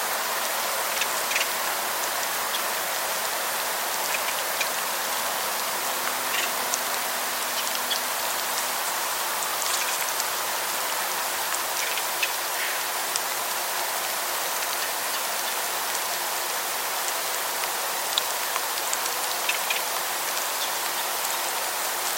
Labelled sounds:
Red-headed Woodpecker (Melanerpes erythrocephalus)
- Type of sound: call
- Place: Croton Point Park, Croton-on-Hudson, Westchester County, New York, United States
- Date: 2014-03-12 16:45